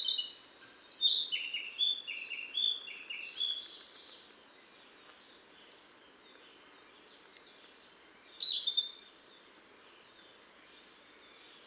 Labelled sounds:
Narcissus Flycatcher (Ficedula narcissina)
- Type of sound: song